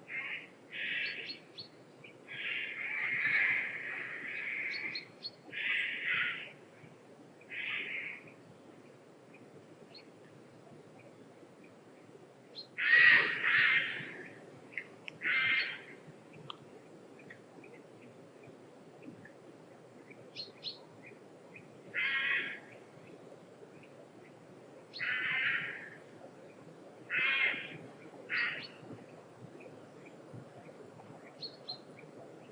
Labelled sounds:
Eurasian Jay (Garrulus glandarius)
- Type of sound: alarm call